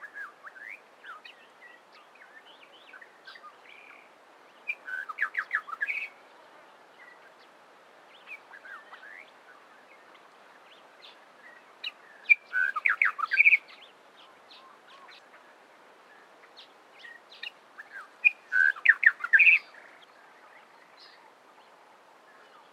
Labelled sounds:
Lesser Swamp Warbler (Acrocephalus gracilirostris)
- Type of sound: song